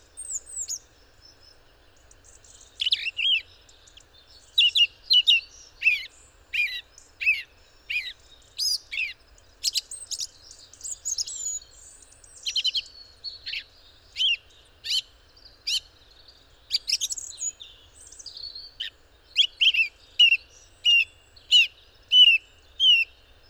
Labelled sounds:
Song Thrush (Turdus philomelos)